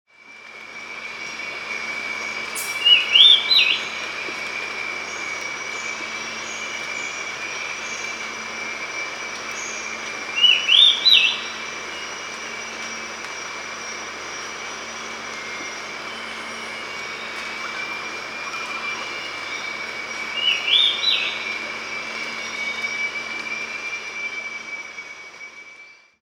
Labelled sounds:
White-chested Babbler (Pellorneum rostratum)
- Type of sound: song
- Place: Borneo Rainforest Lodge, Danum Valley, Sabah, Borneo, Malaysia
- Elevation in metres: 150
- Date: 2013-12-26 06:18